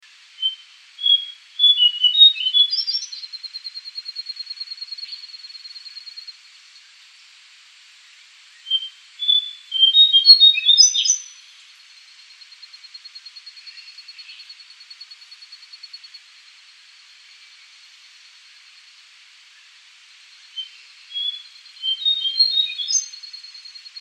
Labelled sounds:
Lesser Shortwing (Brachypteryx leucophris)
- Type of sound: song
- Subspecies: langbianensis
- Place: Deo Nui San Pass, Di Linh, Vietnam
- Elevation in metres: 1200
- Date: 2010-03-07